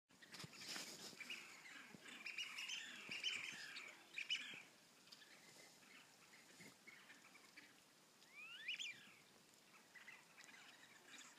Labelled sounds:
Chiloe Wigeon (Mareca sibilatrix)
- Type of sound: call
- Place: Río Chico Department, Santa Cruz Province, Argentina
- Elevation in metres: 1100
- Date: 2015-02-15 04:30
- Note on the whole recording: A small flock of birds calling before dawn from a small lagoon, ~100ft away